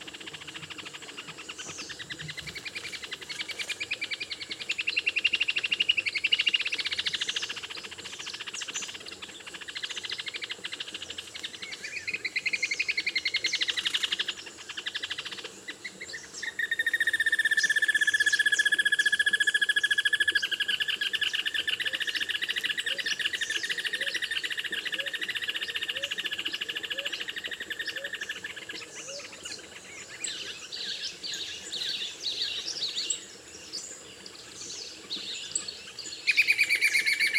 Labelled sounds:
Straight-billed Woodcreeper (Dendroplex picus)
- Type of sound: call, song
- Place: Piedras, Tolima, Colombia
- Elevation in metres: 600
- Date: 2020-12-13 10:35
- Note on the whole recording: Interactions calls-songs from three individuals